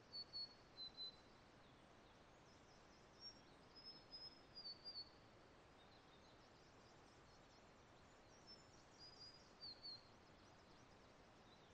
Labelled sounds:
Large-billed Leaf Warbler (Phylloscopus magnirostris)
- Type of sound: song